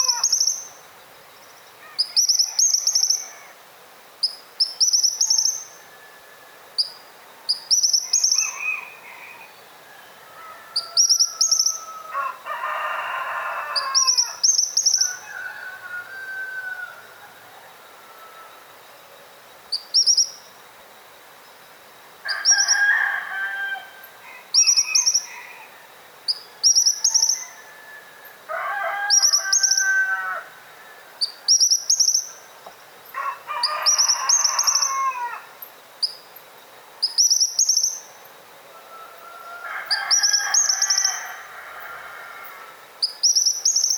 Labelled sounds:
Tropical Kingbird (Tyrannus melancholicus)
- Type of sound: song